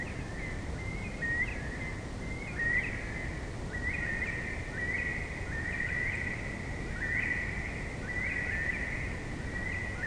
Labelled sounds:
Northern Bobwhite (Colinus virginianus)
- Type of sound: call
- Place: Wehle Land Conservation Center (near Midway), Bullock County, Alabama, United States
- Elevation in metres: 120
- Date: 2014-11-04 05:30
- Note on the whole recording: Covey Call. Multiple birds/coveys can be heard in the recording. Recorded via automated Night Flight Call (NFC) Station, custom-made microphone mounted on 40-ft Tower. Habitat: Open pine woodland